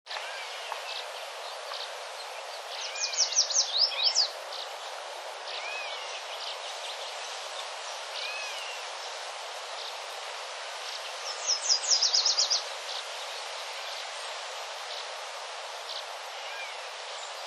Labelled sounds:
Grey Catbird (Dumetella carolinensis)
- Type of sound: call
- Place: Blenkinsop Lake, Victoria, British Columbia, Canada
- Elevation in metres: 30
- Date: 2011-06-28 11:30
- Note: Mew calls from an out-of-range bird, which had been singing on territory for the previous 3 weeks